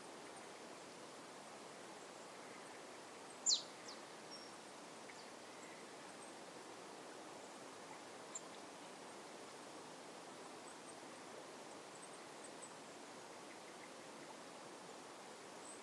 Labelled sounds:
Marsh Tit (Poecile palustris)